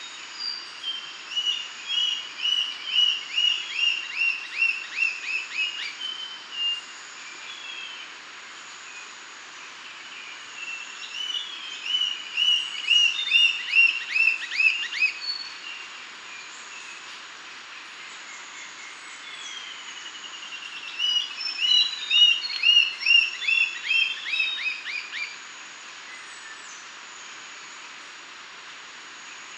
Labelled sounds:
Brown-billed Scythebill (Campylorhamphus pusillus)
- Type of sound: song